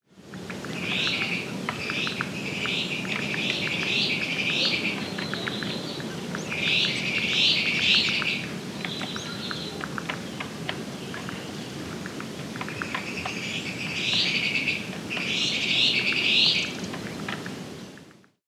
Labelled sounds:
Black-faced Laughingthrush (Trochalopteron affine)
- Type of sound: call
- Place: Langtang National Park (near Sing Gompa), Rasuwa, Bagmati Province, Nepal
- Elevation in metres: 3500
- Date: 2023-03-07 09:00